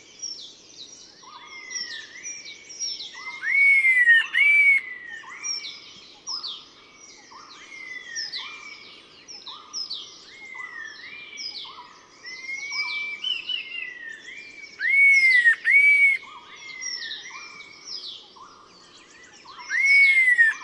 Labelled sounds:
Red-tailed Laughingthrush (Trochalopteron milnei)
- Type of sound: song